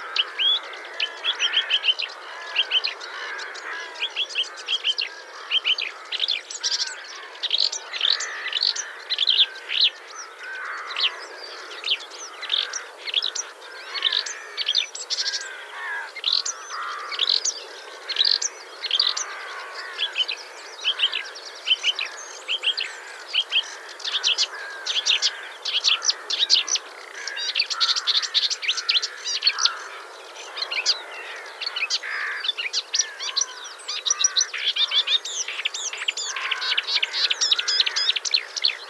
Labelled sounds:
Marsh Warbler (Acrocephalus palustris)
- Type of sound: song